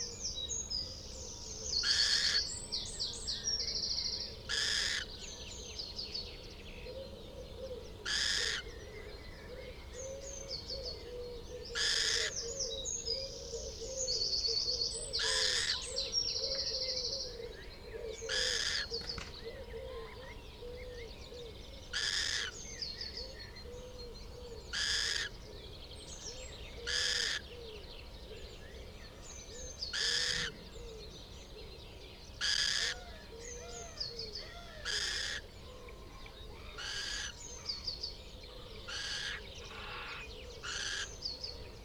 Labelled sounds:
Little Owl (Athene noctua)
- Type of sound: call